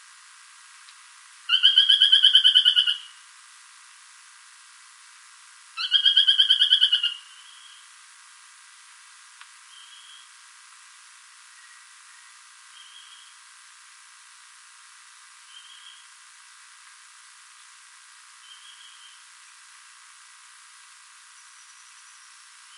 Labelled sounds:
Narino Tapaculo (Scytalopus vicinior)